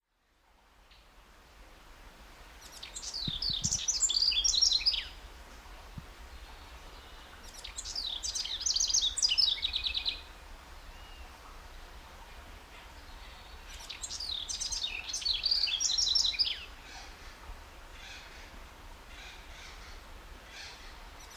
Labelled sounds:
House Wren (Troglodytes aedon)
- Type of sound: song
- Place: South Fork of Cave Creek Canyon, Chiricahua Mountains, Cochise County, Arizona, United States
- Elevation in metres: 1600
- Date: 2017-05-10 09:00
- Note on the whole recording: At Cave Creek in Cochise County, Arizona. Riparian area which is a migrant trap during migration. Almost 400 species have been documented in Cochise County